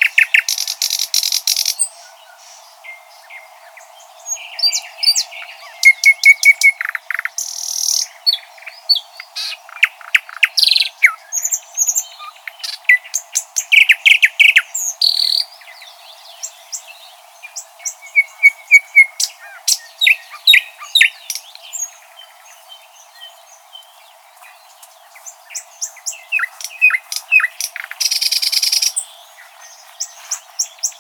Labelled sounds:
Thrush Nightingale (Luscinia luscinia)
- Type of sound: song